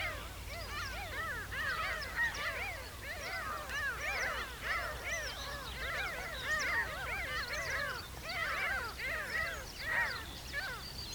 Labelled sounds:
Mediterranean Gull (Ichthyaetus melanocephalus)
- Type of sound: flight call